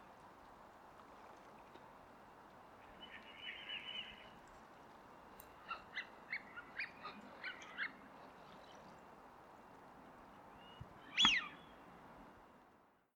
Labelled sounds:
Eurasian Wigeon (Mareca penelope)
- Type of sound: call